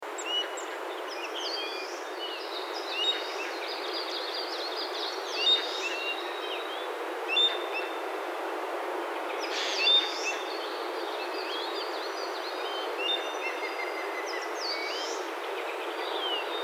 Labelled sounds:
Mountain Hawk-Eagle (Nisaetus nipalensis)
- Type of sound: call
- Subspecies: orientalis
- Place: Off route 135, near Furano, Hokkaido Prefecture, Japan
- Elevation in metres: 300
- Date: 2013-06-25 06:45